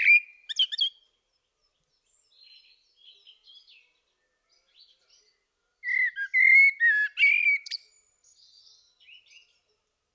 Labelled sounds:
Common Blackbird (Turdus merula)
- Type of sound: song